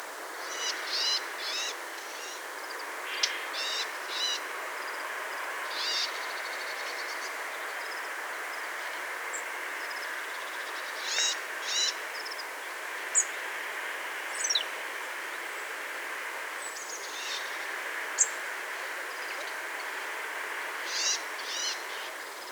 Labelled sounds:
Eurasian Blackcap (Sylvia atricapilla)
- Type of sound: "djie" call, call
- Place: Buc, Yvelines, Île-de-France, France
- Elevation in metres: 150
- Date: 2019-09-07 07:00